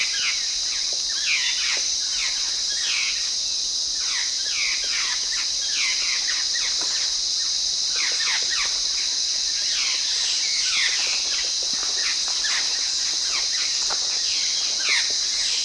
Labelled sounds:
Orange-billed Babbler (Argya rufescens)
- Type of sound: call
- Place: Sinharaja Research Center, Sabaragamuwa Province, Sri Lanka
- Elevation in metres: 480
- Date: 2016-12-03 13:30